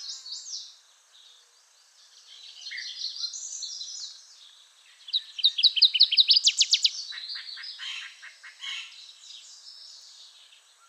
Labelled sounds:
Northern Waterthrush (Parkesia noveboracensis)